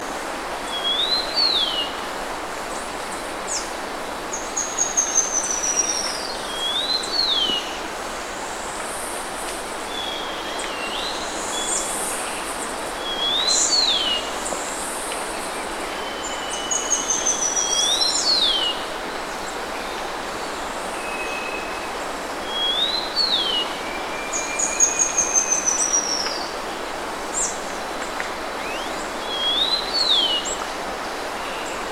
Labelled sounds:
Tepui Vireo (Vireo sclateri)
- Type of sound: song
- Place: Upper escalera, Bolivar, Venezuela
- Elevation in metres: 1000
- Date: 2002-08-01 06:00
- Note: ID certainty 100%. (Archiv. tape 157 side A track 14 seq. A)